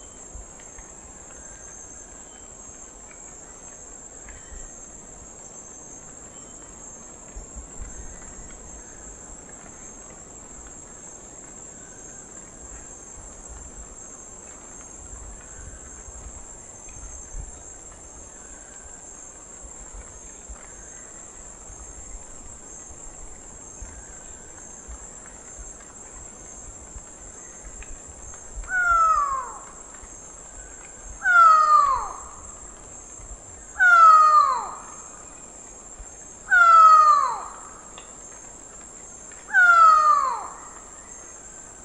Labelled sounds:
Collared Forest Falcon (Micrastur semitorquatus)
- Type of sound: call